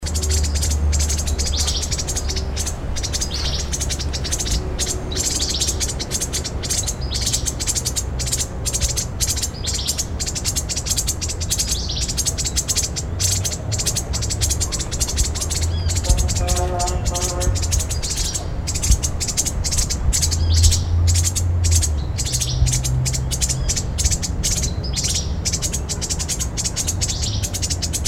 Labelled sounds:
Cabanis's Wren (Cantorchilus modestus)
- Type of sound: call
- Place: Inbio parque, Santo Domingo, Heredia, Costa Rica
- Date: 2009-11-08